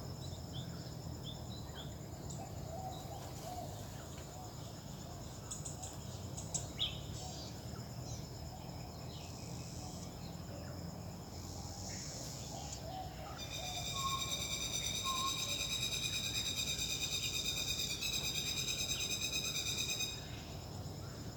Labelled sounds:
Masked Lapwing (Vanellus miles)
- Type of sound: alarm call